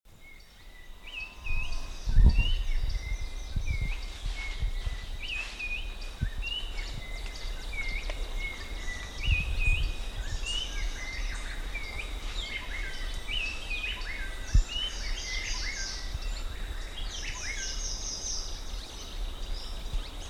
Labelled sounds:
Yellow-backed Oriole (Icterus chrysater)
- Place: PNN Alto Guanentá, Reserva Cachalú, Colombia
- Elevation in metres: 1980
- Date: 2001-06-24